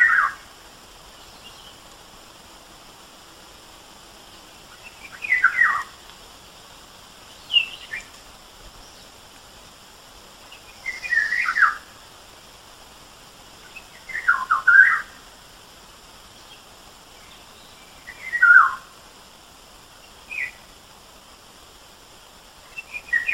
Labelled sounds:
Eurasian Golden Oriole (Oriolus oriolus)
- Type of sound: song